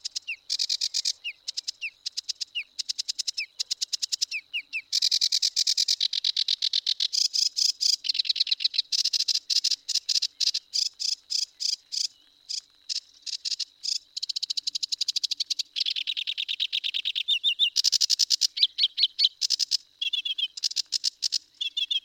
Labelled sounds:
Sedge Warbler (Acrocephalus schoenobaenus)
- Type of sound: song